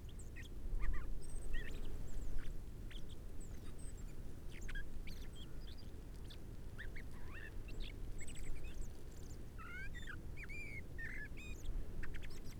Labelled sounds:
Common Blackbird (Turdus merula)